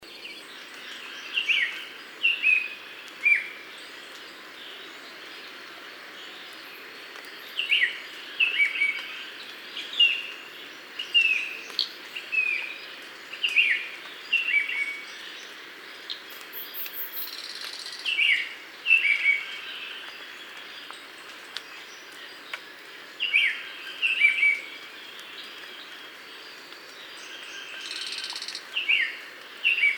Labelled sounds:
Red-crowned Ant Tanager (Habia rubica)
- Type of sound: song
- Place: Serra do Mar State Park. Picinguaba, Brazil
- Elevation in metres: 10
- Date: 2003-11-11 05:41
- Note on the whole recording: coastal humid forest - just getting light